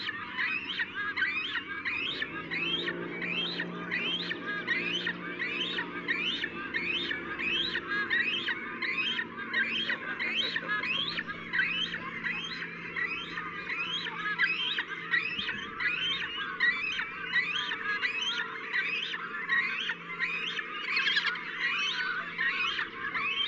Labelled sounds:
Great Cormorant (Phalacrocorax carbo)